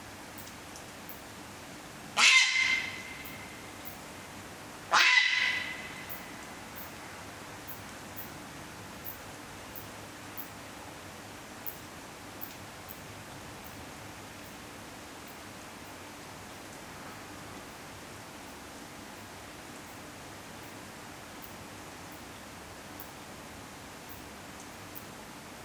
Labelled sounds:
Grey Heron (Ardea cinerea)
- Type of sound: nocturnal flight call